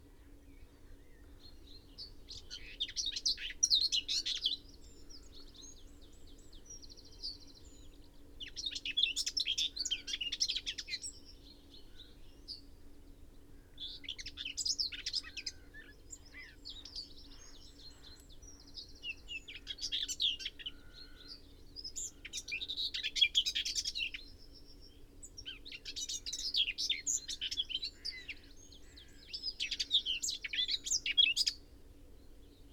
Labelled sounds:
Common Whitethroat (Curruca communis)
- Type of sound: song
- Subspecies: communis
- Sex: male
- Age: adult
- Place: Great Britain (near Helperthorpe), North Yorkshire, England, United Kingdom
- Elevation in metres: 80
- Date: 2019-07-05 05:44